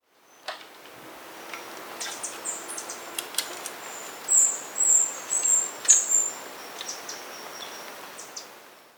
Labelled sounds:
Brown Inca (Coeligena wilsoni)
- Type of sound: flight call
- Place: Reserva Natural río Ñambí, Vereda el Barro, Altaquer, Barbacoas, Nariño., Colombia
- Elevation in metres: 1350
- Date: 2014-01-26 14:07